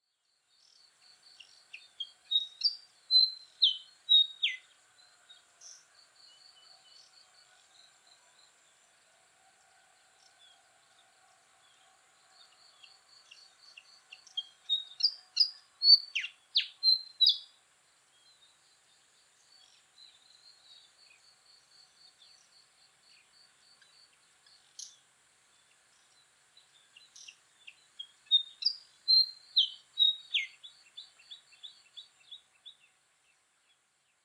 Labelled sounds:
Malaysian Pied Fantail (Rhipidura javanica)
- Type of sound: song
- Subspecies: longicauda
- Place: Nong Khamsen wetland, Vientiane Prefecture, Laos
- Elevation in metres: 170
- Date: 2024-01-31 08:00